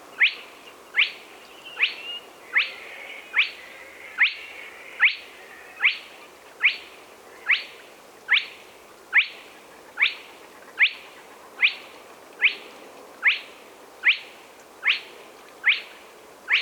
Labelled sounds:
Spotted Crake (Porzana porzana)
- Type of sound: song